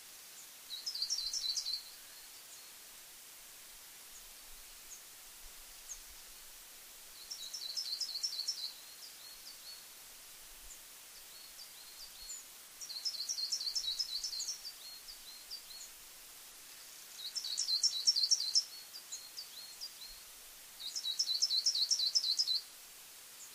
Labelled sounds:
Coal Tit (Periparus ater)